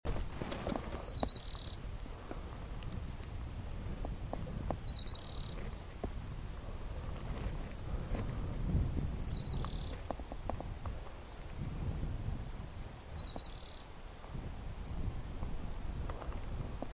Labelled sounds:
Streaked Scrub Warbler (Scotocerca inquieta)
- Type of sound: song
- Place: Wadi near Masafi, Ras al Khaimah, United Arab Emirates
- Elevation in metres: 550
- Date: 2014-01-10 08:30
- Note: singing from thorn scrub, presumably nominate or grisea, not sure which is here